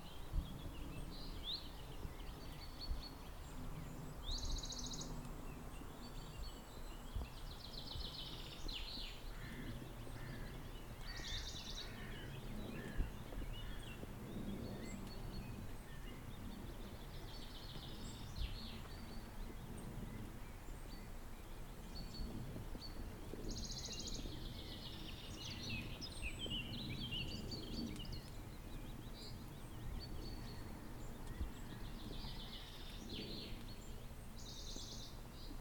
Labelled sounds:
Western Bonelli's Warbler (Phylloscopus bonelli)
- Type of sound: song